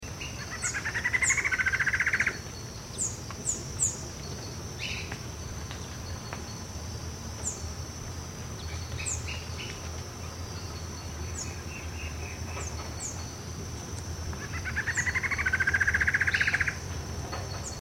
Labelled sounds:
Pectoral Antwren (Herpsilochmus pectoralis)
- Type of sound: song
- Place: N of Esplanada, Bahia, Brazil
- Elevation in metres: 150
- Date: 2005-10-11 5:45